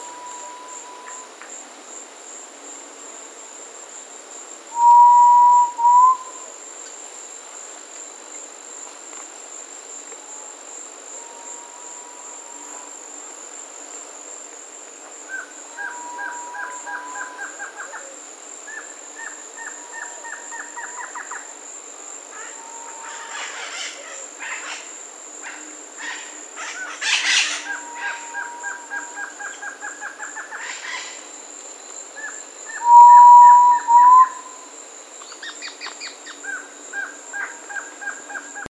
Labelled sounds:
Red-legged Tinamou (Crypturellus erythropus)
- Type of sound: song